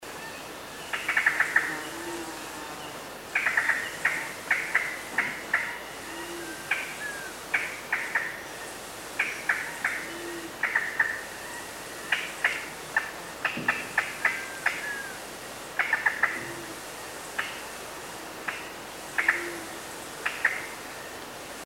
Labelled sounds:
Toucan Barbet (Semnornis ramphastinus)
- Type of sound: call
- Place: Pichincha: Tandayapa ridge 3 km SSW Tandayapa, Ecuador
- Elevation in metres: 2250
- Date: 2004-11-25 10:55